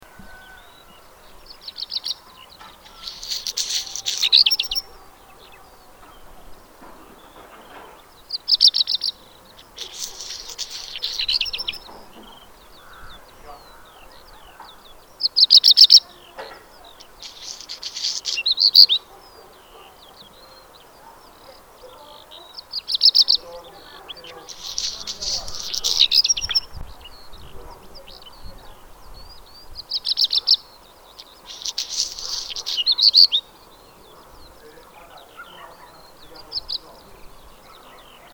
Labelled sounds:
Black Redstart (Phoenicurus ochruros)
- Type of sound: song
- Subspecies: gibraltariensis
- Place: Ozorków, Polska, Poland
- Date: 2010-04-04 8:30